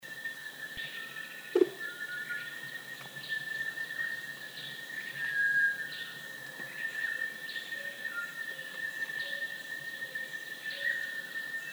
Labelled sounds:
Green-breasted Pitta (Pitta reichenowi)
- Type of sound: flight call
- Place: Kanyanchu, Kibale Forest, Uganda
- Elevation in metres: 1400
- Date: 2015-03-05 06:02
- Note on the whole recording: One individual calling from different locations, then heard farther away with another one responding. Habitat: primary evergreen forest